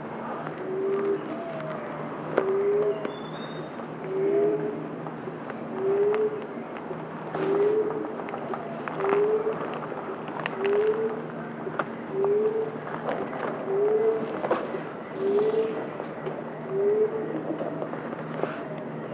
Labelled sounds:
Common Emerald Dove (Chalcophaps indica)
- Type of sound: song